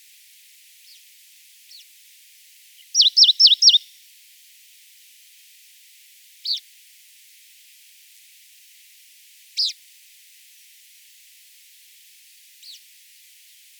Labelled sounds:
Dusky Warbler (Phylloscopus fuscatus)
- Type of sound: song